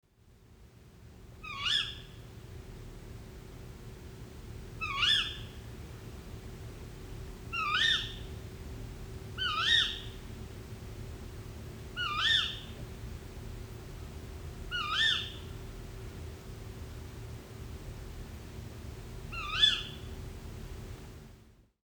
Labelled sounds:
Tawny Owl (Strix aluco)
- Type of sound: call, flight call, nocturnal flight call
- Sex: female
- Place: Khersons'ka city council (near Kardashynka), Holoprystans'kyi district, Kherson Oblast, Ukraine
- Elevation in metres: 0
- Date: 2021-09-12 05:30